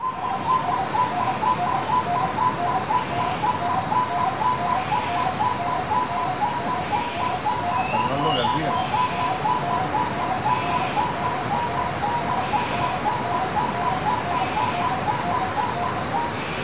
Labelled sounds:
Black-eared Wood Quail (Odontophorus melanotis)
- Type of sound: song
- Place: Bijagua, Provincia de Alajuela, Costa Rica
- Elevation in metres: 900
- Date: 2017-03-19 07:00